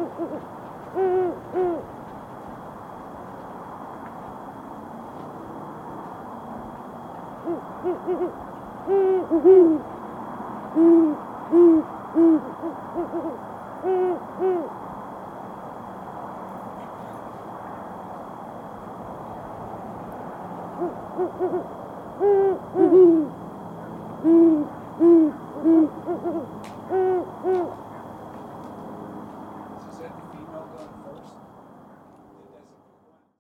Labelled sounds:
Great Horned Owl (Bubo virginianus)
- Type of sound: song